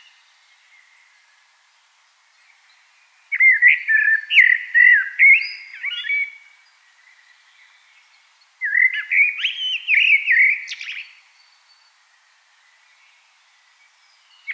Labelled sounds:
Common Blackbird (Turdus merula)
- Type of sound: song